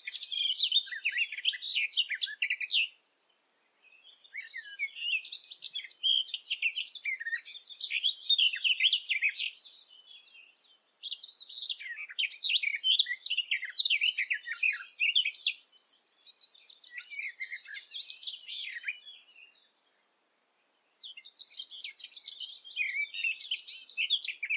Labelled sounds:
Garden Warbler (Sylvia borin)
- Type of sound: song